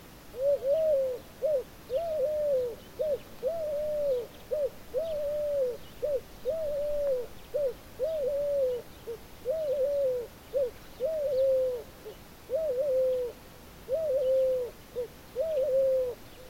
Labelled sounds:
Eurasian Collared Dove (Streptopelia decaocto)
- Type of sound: song
- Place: Hassilabied, Errachidia Province, Drâa-Tafilalet, Morocco
- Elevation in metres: 750
- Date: 2022-04-22 09:00